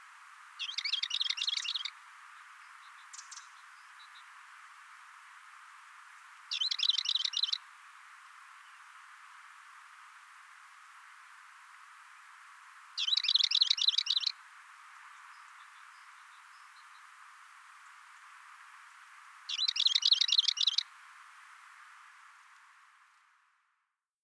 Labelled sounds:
Balearic Warbler (Curruca balearica)
- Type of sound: song
- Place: Cala Boquer, Pollença, Illes Balears, Illes Balears, Spain
- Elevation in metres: 60
- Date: 2017-03-08 10:00